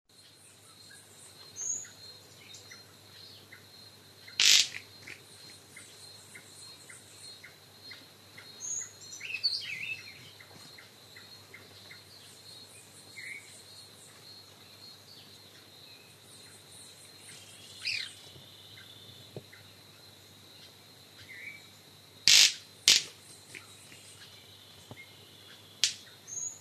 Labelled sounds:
White-collared Manakin (Manacus candei)
- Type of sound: dry rattle
- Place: Bosawas, Nicaragua
- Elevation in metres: 0